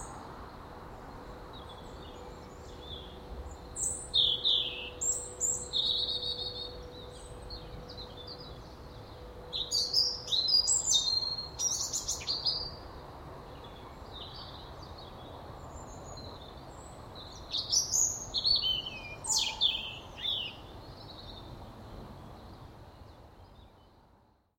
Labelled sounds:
European Robin (Erithacus rubecula)
- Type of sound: song